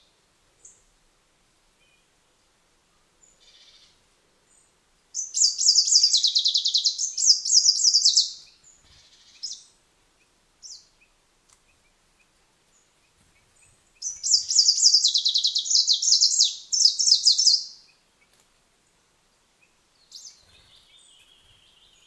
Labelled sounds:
Greenish Warbler (Phylloscopus trochiloides)
- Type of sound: song